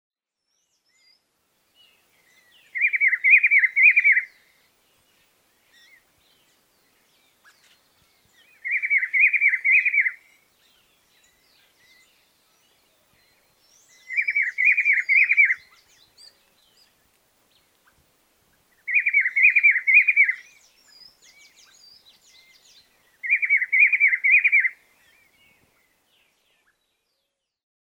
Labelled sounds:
Rufous-browed Peppershrike (Cyclarhis gujanensis)
- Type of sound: song
- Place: Estancia El Potrero (alrededores Puerto Unzue), Gualeguaychu, Entre Rios, Argentina